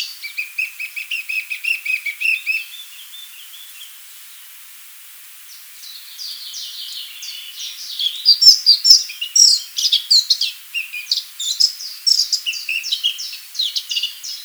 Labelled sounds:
Eurasian Blackcap (Sylvia atricapilla)